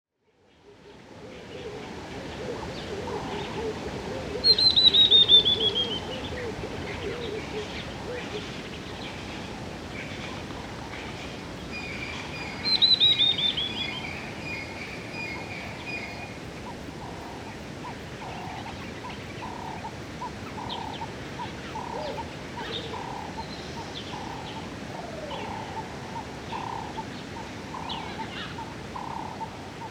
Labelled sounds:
Spectacled Weaver (Ploceus ocularis)
- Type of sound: song
- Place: Northern Tuli Game Reserve, Botswana
- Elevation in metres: 550
- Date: 2023-09-08 16:30